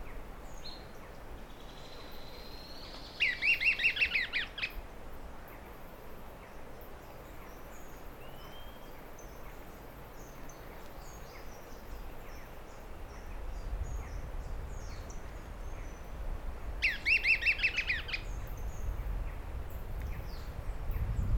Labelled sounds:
Black-capped Piprites (Piprites pileata)
- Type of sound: song